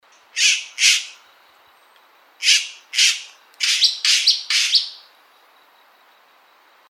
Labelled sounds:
Beautiful Jay (Cyanolyca pulchra)
- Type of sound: call
- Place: RNA Las Tangaras, Choco, Colombia
- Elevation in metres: 1800
- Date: 2013-03-25